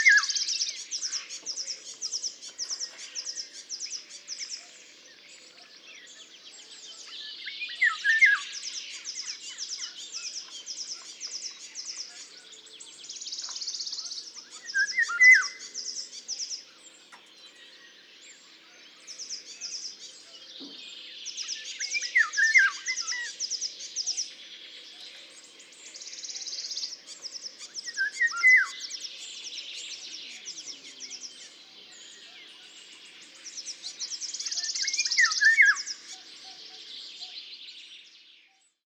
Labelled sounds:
Eurasian Golden Oriole (Oriolus oriolus)
- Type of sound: song